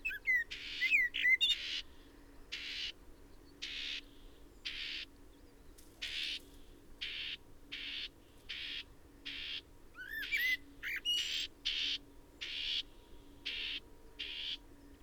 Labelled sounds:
Common Blackbird (Turdus merula)